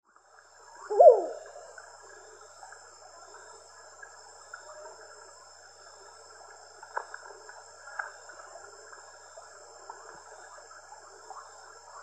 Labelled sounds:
Mottled Owl (Strix virgata)
- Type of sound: alarm call
- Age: adult
- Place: Bocana de Puriscal, San José, Costa Rica
- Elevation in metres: 650
- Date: 2023-05-18 13:00